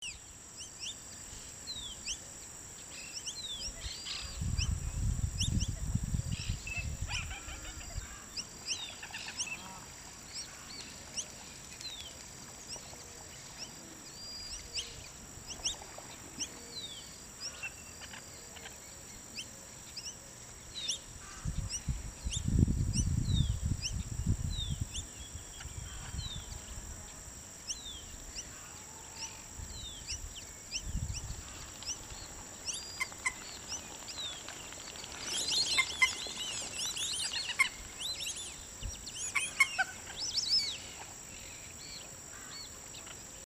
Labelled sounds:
White-faced Whistling Duck (Dendrocygna viduata)
- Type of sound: call, song
- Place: Arequita, Lavalleja, Uruguay
- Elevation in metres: 00
- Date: 2012-02-20 19:30